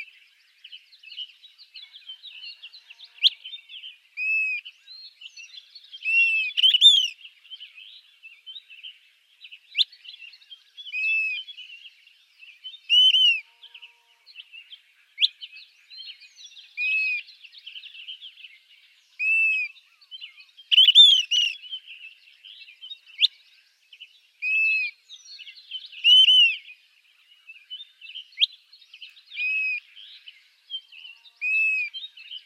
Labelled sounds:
Dusky-capped Flycatcher (Myiarchus tuberculifer)
- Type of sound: dawn song